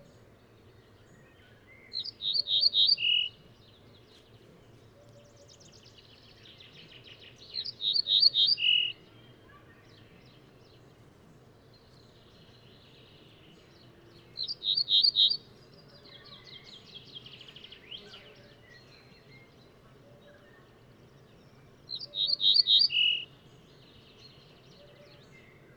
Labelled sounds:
Ortolan Bunting (Emberiza hortulana)
- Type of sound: song